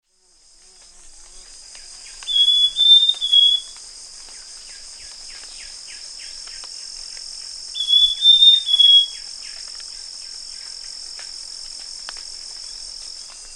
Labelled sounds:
Spot-necked Babbler (Stachyris strialata)
- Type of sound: song
- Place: Bach Ma, Vietnam
- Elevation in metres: 800